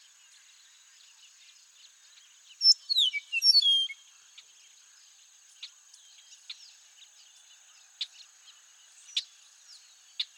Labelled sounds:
Eastern Meadowlark (Sturnella magna)
- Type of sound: song